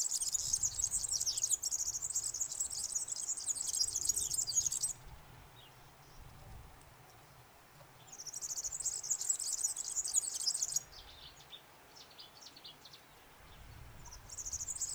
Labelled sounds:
European Serin (Serinus serinus)
- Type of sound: song